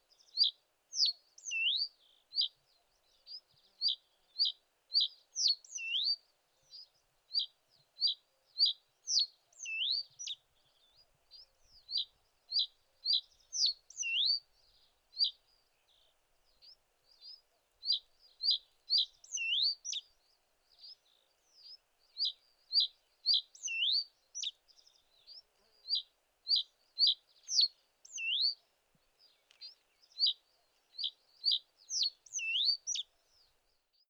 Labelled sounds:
Common Reed Bunting (Emberiza schoeniclus)
- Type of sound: song